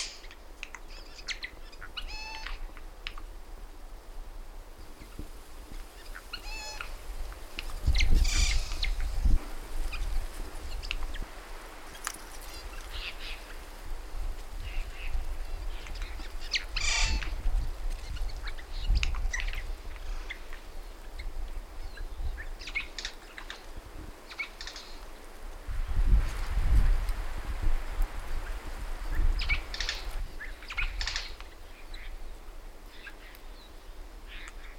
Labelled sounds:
Eurasian Jay (Garrulus glandarius)